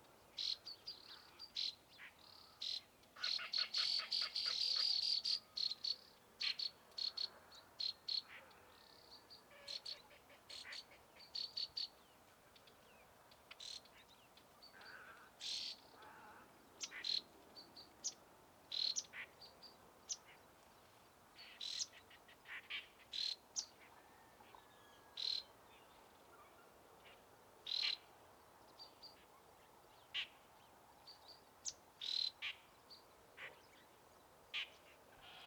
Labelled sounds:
Graceful Prinia (Prinia gracilis)
- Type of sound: alarm call, call
- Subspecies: hufufae
- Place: Al Oyun, Al-Ahsa, Eastern Province, Saudi Arabia
- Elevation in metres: 100
- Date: 2021-11-26 06:30